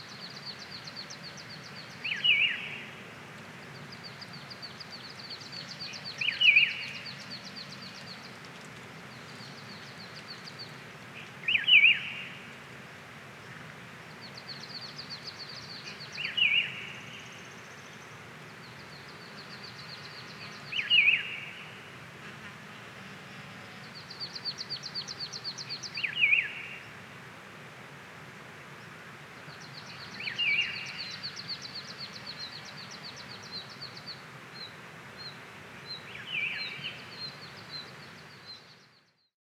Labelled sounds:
Variegated Laughingthrush (Trochalopteron variegatum)
- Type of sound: song